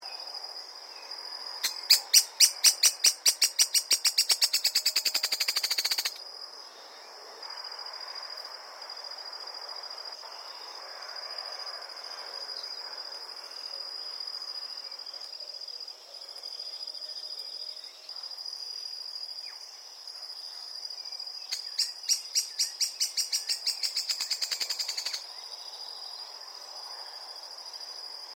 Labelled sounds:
Buff-browed Foliage-gleaner (Syndactyla rufosuperciliata)
- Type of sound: call
- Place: Campo Mourao, Paraná., Brazil
- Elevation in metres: 600
- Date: 2013-10-10 17:30
- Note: Very close